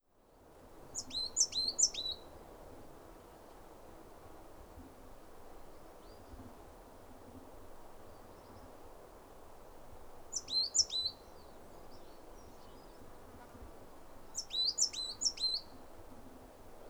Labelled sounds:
Coal Tit (Periparus ater)
- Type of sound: song
- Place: Comarca Vaqueira (near El Rebollo), Asturias, Principado de Asturias, Spain
- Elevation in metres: 1000
- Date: 2023-04-17 18:14